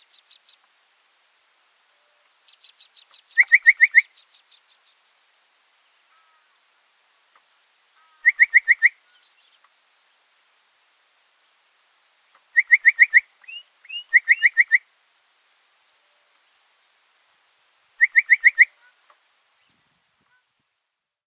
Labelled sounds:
Bokmakierie (Telophorus zeylonus)